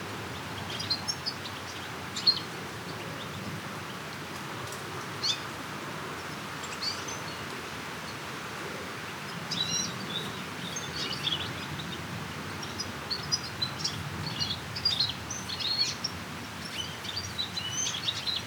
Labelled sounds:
European Goldfinch (Carduelis carduelis)